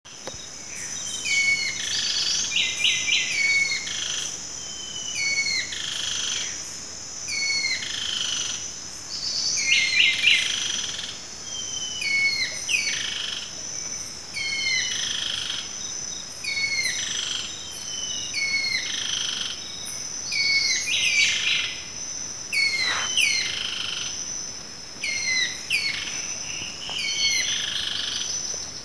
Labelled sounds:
Eastern Woodhaunter (Automolus subulatus)
- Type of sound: song
- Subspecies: subulatus
- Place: Reserva Natural La Isla Escondida, Orito, Putumayo, Colombia
- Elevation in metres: 850
- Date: 2019-05-05 08:30